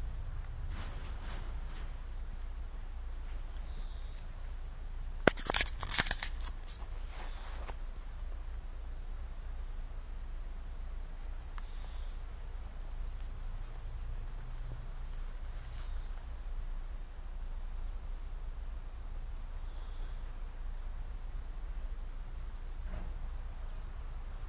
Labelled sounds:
Coal Tit (Periparus ater)